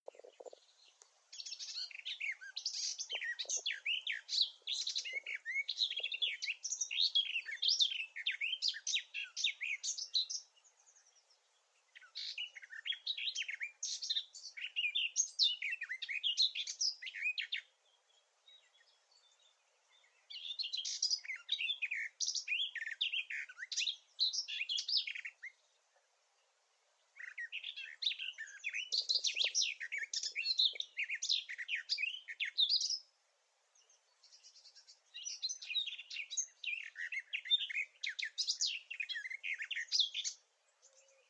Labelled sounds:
Garden Warbler (Sylvia borin)
- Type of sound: song
- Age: adult
- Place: Ludwigsburg (near Schwieberdingen), Stuttgart, Baden-Württemberg, Germany
- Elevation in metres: 280
- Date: 2021-07-11 13:00
- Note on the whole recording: HPF 500 1st male